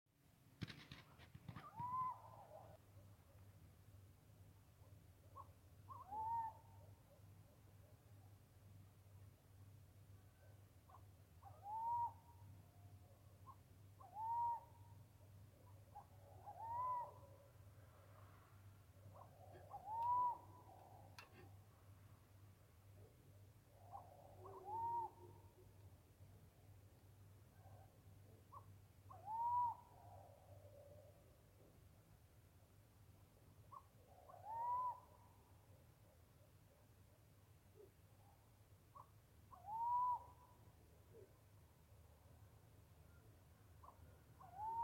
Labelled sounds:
Burrowing Owl (Athene cunicularia)
- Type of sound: dawn song
- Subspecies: cunicularia
- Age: adult
- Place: General Roca, General Roca, Río Negro, Argentina
- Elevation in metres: 240
- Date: 2020-10-22 06:00